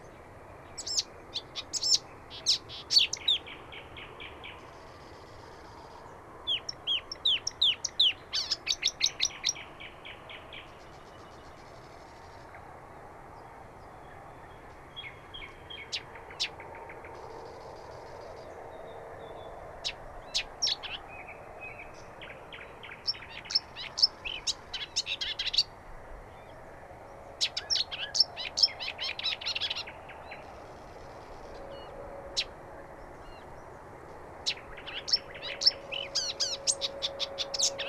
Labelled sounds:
Marsh Warbler (Acrocephalus palustris)
- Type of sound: song